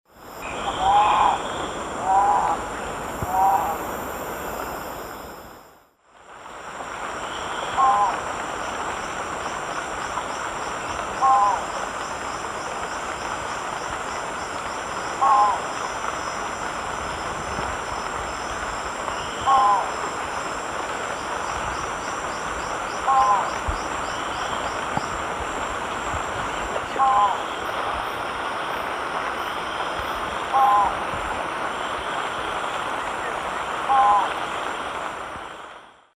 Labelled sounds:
Broad-billed Motmot (Electron platyrhynchum)
- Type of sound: call, song
- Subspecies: pyrrholaemum
- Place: Pastaza: Kapawi area, left bank Río Pastaza, Ecuador
- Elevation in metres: 250